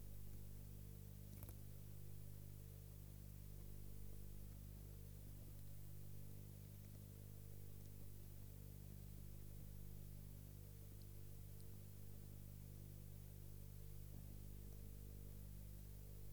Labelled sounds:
Cyprian Plump Bush-cricket (Isophya mavromoustakisi)
- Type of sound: calling song